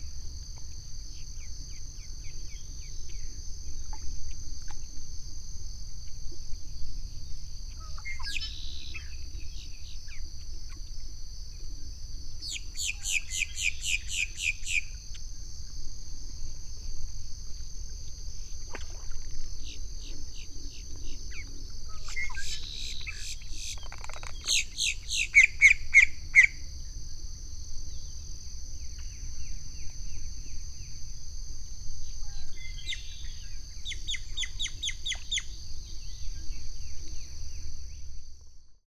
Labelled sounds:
Boat-tailed Grackle (Quiscalus major)
- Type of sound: song